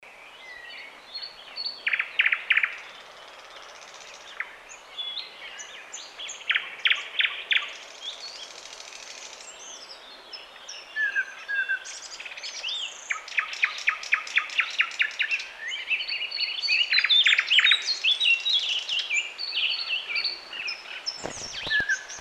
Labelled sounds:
Thrush Nightingale (Luscinia luscinia)
- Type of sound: song
- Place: Ambt Delden, Hof van Twente, Overijssel, Netherlands
- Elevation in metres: 20
- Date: 2010-05-29 21:45